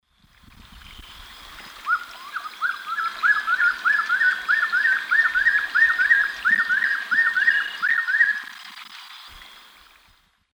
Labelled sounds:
Lyre-tailed Nightjar (Uropsalis lyra)
- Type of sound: song
- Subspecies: lyra
- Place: Napo: km 11.6 Narupa-Loreto road, Ecuador
- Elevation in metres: 1350